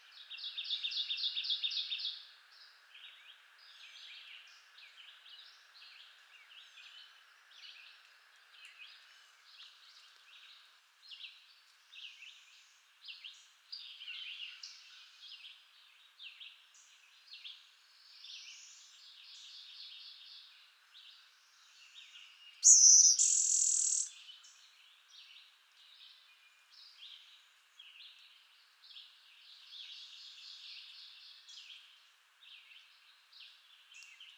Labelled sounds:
Blue-winged Warbler (Vermivora cyanoptera)
- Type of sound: song